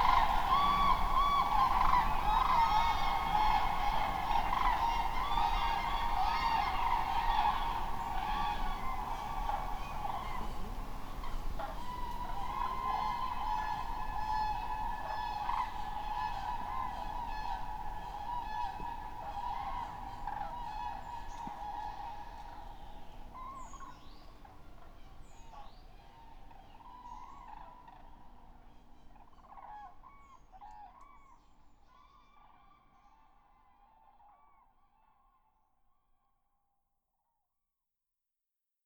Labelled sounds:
Common Crane (Grus grus)
- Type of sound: call